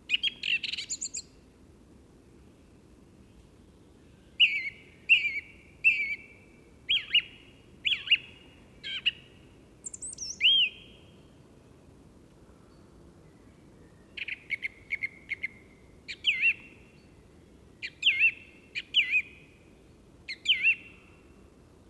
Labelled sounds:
Song Thrush (Turdus philomelos)
- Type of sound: song